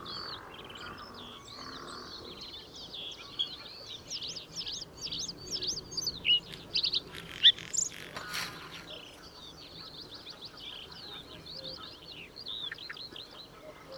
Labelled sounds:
Bluethroat (Luscinia svecica)
- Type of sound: song